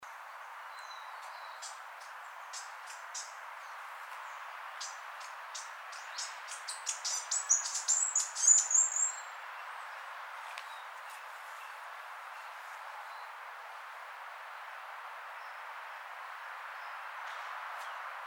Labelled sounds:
New Zealand Fantail (Rhipidura fuliginosa)
- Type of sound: call, song
- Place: Heywood Terrace, Christchurch, South Island, New Zealand
- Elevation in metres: 20
- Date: 2010-03-06 10:05
- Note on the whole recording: Natural calls and song of single individual in urban neighborhood